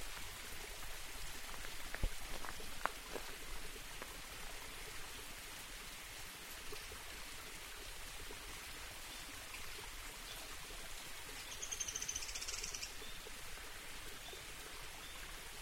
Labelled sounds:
Yellow-headed Manakin (Chloropipo flavicapilla)
- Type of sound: song